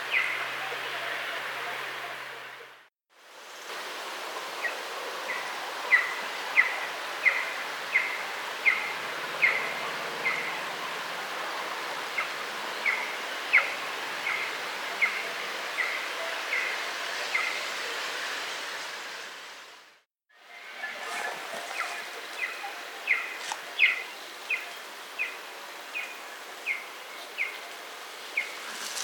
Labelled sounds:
Golden Eagle (Aquila chrysaetos)